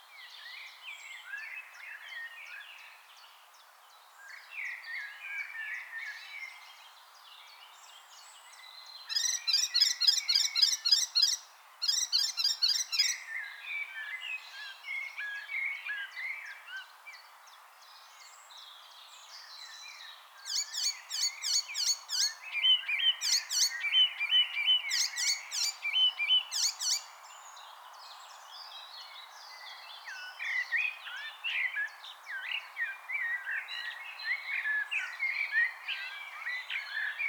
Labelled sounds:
Icterine Warbler (Hippolais icterina)
- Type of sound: song